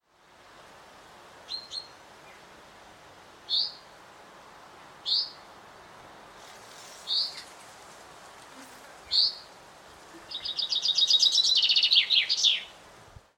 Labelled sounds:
Common Chaffinch (Fringilla coelebs)
- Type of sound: alarm call, call, song
- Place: Fontvieille, Bouches-du-Rhône, Provence-Alpes-Côte d'Azur, France
- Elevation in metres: 20
- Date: 2020-06-21 09:00